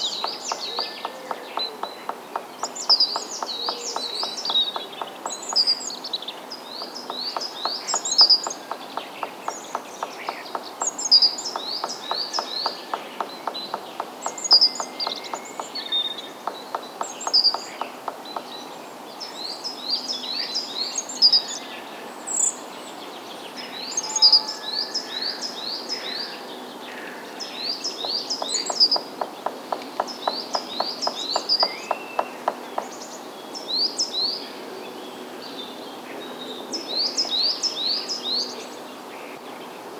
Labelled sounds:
Black Woodpecker (Dryocopus martius)
- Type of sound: drumming